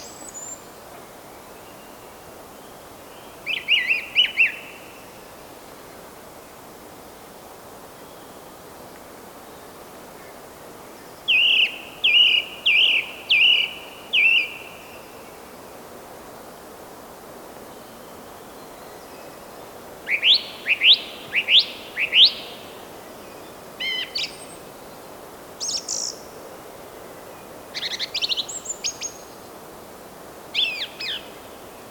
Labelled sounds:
Song Thrush (Turdus philomelos)
- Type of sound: song